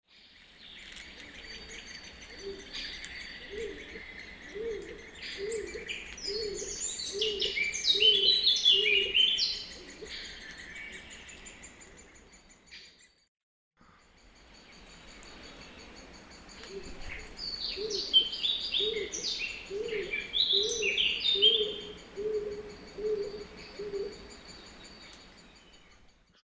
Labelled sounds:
Stock Dove (Columba oenas)
- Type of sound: song
- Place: Iłowo-Osada (near Gmina Iłowo-Osada), Działdowo County, Warmińsko-mazurskie, Poland
- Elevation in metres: 170
- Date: 2014-05-24 06:00